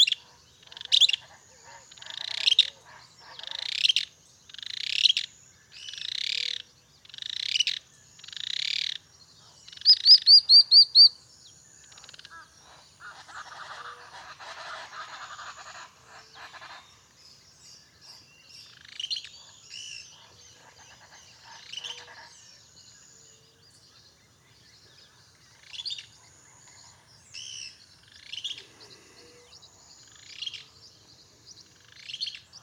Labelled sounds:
Tawny-crowned Pygmy Tyrant (Euscarthmus meloryphus)
- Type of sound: song